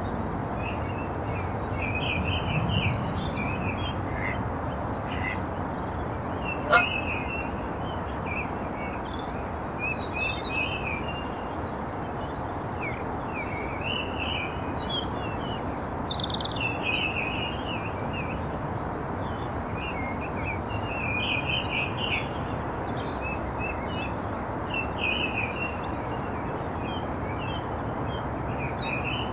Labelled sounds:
Canada Goose (Branta canadensis)
- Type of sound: call